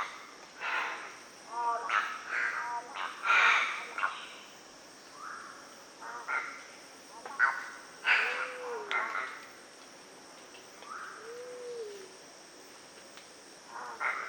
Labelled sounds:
Yellow-faced Myna (Mino dumontii)
- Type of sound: Song